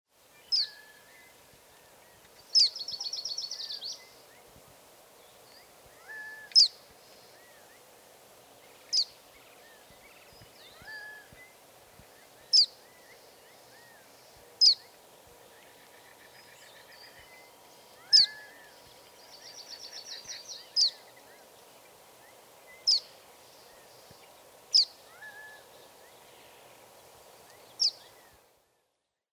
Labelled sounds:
Verdin (Auriparus flaviceps)
- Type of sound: call
- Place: Granite Reef, Maricopa County, Arizona, United States
- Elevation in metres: 400
- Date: 2009-03-23 07:20